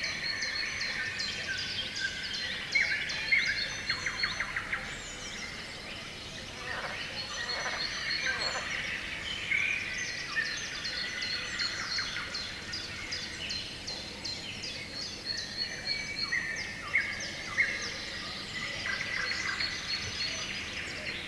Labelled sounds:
Thrush Nightingale (Luscinia luscinia)
- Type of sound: song